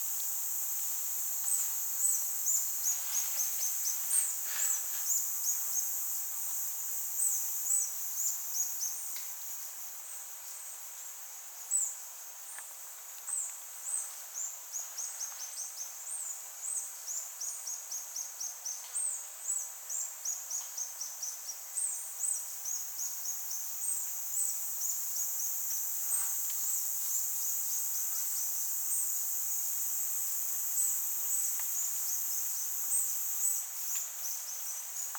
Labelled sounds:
Reddish Hermit (Phaethornis ruber)
- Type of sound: song